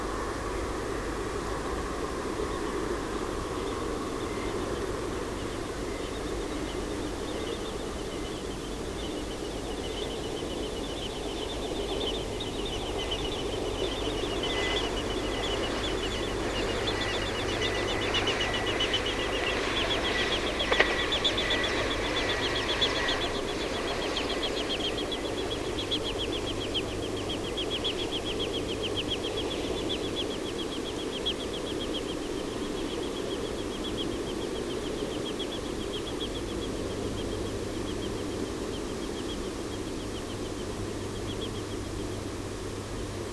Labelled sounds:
Common Scoter (Melanitta nigra)
- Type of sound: flight call, nocturnal flight call
- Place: Tjele, Viborg Municipality, Central Denmark Region, Denmark
- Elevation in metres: 10
- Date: 2022-07-08 00:00
- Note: Wingbeats and "Steam-train" sound. Migrating over land